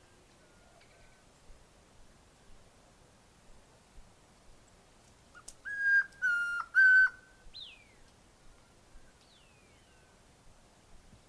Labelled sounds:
Chestnut-crowned Antpitta (Grallaria ruficapilla)